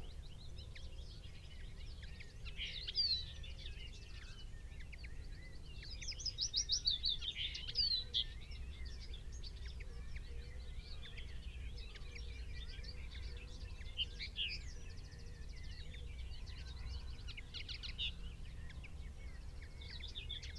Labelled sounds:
Willow Warbler (Phylloscopus trochilus)
- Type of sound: song